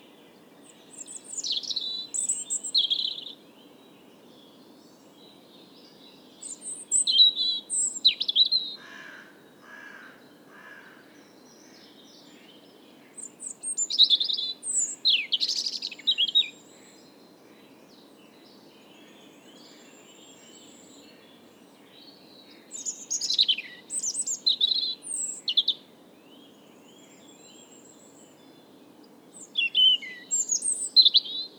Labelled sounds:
European Robin (Erithacus rubecula)
- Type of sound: song